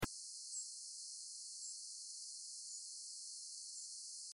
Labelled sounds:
White-throated Sparrow (Zonotrichia albicollis)
- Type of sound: flight call, nocturnal flight call
- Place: United States Caroline New York Nocturnal Flight Call Recording Station, United States
- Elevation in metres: 420
- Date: 2013-04-23 00:00
- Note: Nocturnal Flight call recording station. Recordings made between midnight and 5 AM of 4 different White-throated Sparrows